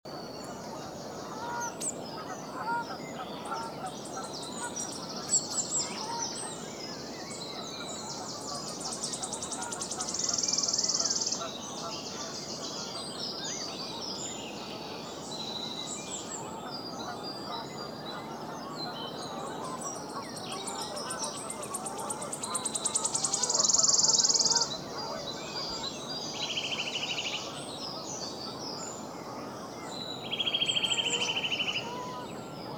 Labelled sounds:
Wood Warbler (Phylloscopus sibilatrix)
- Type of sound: song
- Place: Ysgubor-y-Coed (near Eglwys Fach), Ceredigion, Wales, United Kingdom
- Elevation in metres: 10
- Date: 2016-05-05 06:00